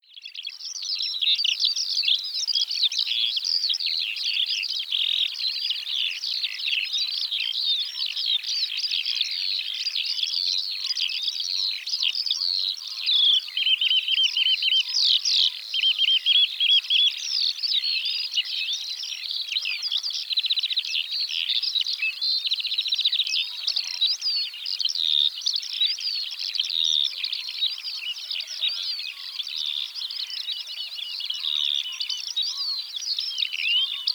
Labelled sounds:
Eurasian Skylark (Alauda arvensis)
- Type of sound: song
- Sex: male
- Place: De Kaai, Oosterend, Texel, Noord-Holland, Netherlands
- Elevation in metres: 0
- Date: 2020-05-10 05:30
- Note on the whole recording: Song of multiple birds